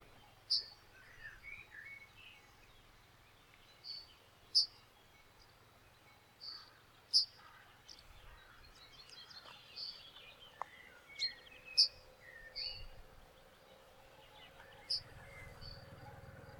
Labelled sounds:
Yellowhammer (Emberiza citrinella)
- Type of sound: call
- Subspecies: citrinella
- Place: Dachslern ZH, Switzerland
- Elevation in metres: 540
- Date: 2010-05-23